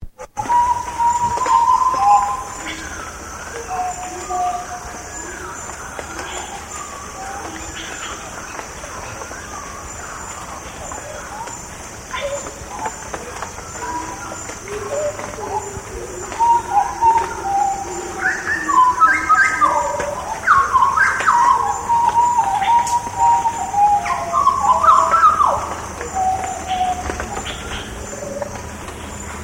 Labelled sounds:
Hooded Butcherbird (Cracticus cassicus)
- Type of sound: song
- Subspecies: cassicus
- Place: Kuala Kencana, Freeport, Papua, Indonesia
- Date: 2002-04-13 06:45